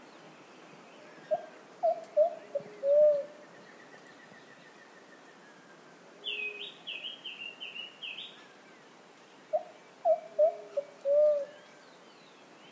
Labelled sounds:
Plumbeous Pigeon (Patagioenas plumbea)
- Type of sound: song
- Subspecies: plumbea
- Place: Red Trail, Reserva Ecologica Guapiaçu, RJ, Brazil
- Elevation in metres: 900
- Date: 2015-10-24 12:00